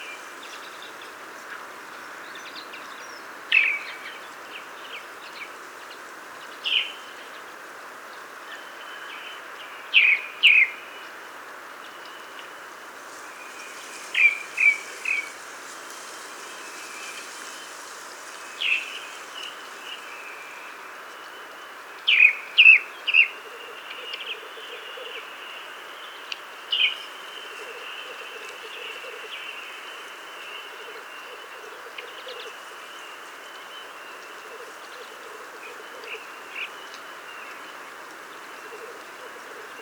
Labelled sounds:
Ring Ouzel (Turdus torquatus)
- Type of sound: song